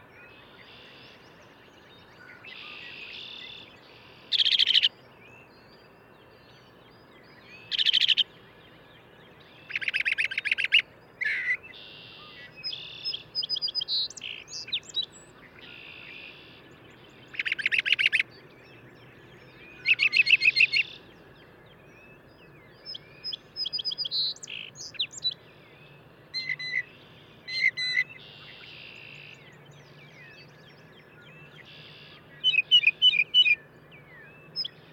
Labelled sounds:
Northern Mockingbird (Mimus polyglottos)